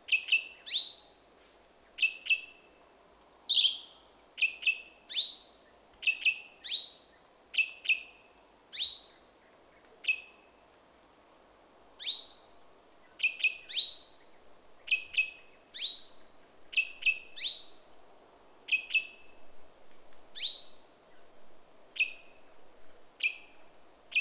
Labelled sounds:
Blyth's Reed Warbler (Acrocephalus dumetorum)